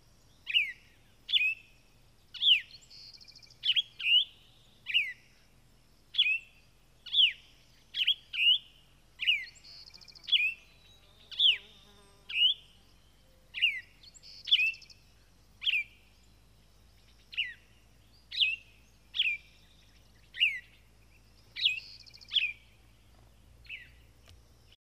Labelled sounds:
Grey Vireo (Vireo vicinior)
- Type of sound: song